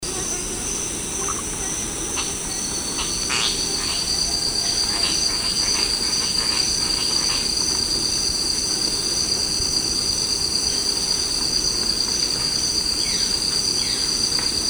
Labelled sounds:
Masked Tityra (Tityra semifasciata)
- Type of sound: song
- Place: Reserva Extrativista Alto Juruá. Lago Ceará, Brazil
- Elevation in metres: 220
- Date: 1999-09-23 09:18
- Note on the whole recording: terra firme forest, on ridge - pair vocalizing in canopy of lowish (c.12m) tree (duplicate of XC200273)